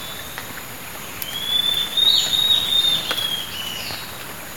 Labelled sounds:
Hairy-crested Antbird (Rhegmatorhina melanosticta)
- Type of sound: song
- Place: Reserva Natural La Isla Escondida, Orito, Putumayo, Colombia
- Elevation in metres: 850
- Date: 2021-10-08 10:30